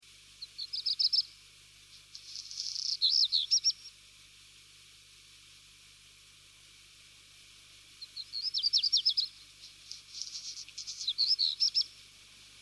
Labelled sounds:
Black Redstart (Phoenicurus ochruros)
- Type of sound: song
- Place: Skövde, Västergötland, Sweden
- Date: 1976-05-15